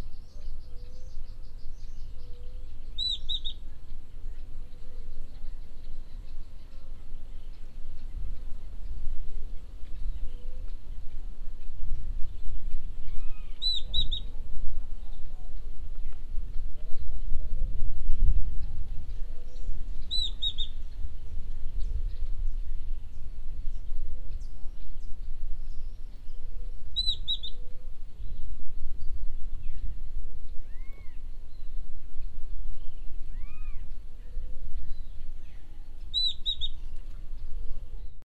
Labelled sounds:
Pale-tipped Inezia (Inezia caudata)
- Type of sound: song
- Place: Boa Vista - Roraima state, Brazil
- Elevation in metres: 80
- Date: 2015-07-03 16:00